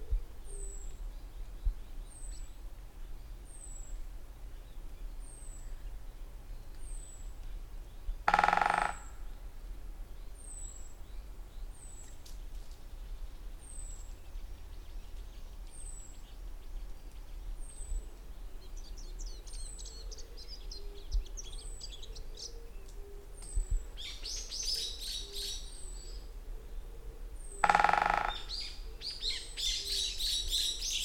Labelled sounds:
Great Spotted Woodpecker (Dendrocopos major)
- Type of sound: drumming